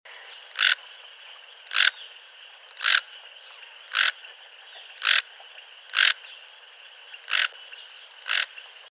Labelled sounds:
Toco Toucan (Ramphastos toco)
- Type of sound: call
- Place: Passo do Lontra, Pantanal de Miranda, MS, Brazil
- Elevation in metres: 90
- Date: 2014-08-18 09:30